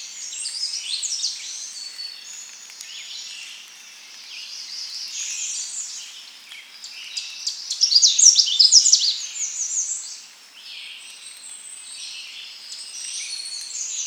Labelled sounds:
Canada Warbler (Cardellina canadensis)
- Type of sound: song